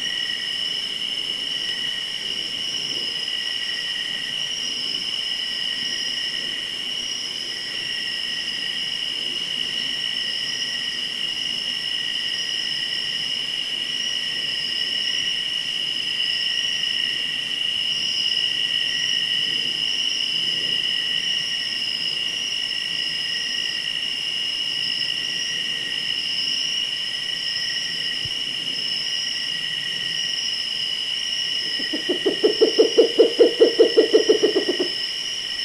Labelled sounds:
Mottled Owl (Strix virgata)
- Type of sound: song